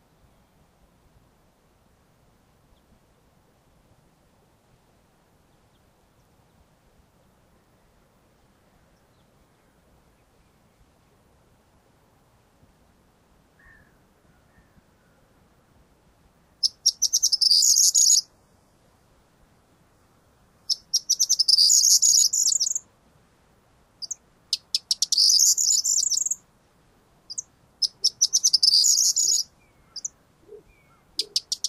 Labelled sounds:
Corn Bunting (Emberiza calandra)
- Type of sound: song